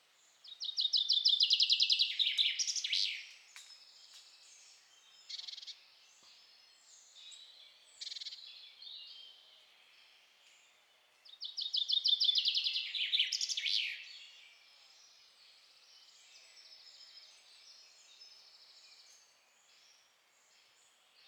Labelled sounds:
Common Chaffinch (Fringilla coelebs)
- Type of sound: song